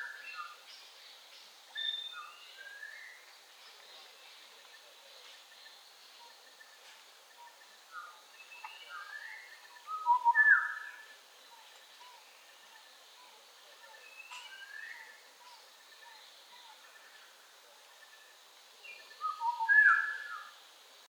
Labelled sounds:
Western Oriole (Oriolus brachyrynchus)